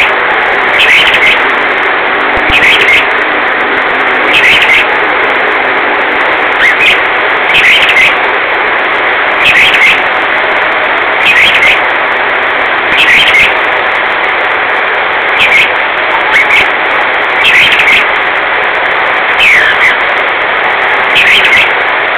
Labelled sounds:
Large Elaenia (Elaenia spectabilis)
- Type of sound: song